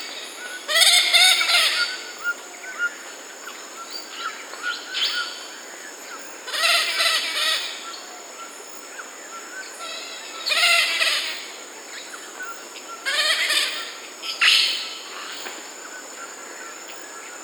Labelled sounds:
Blue-headed Parrot (Pionus menstruus)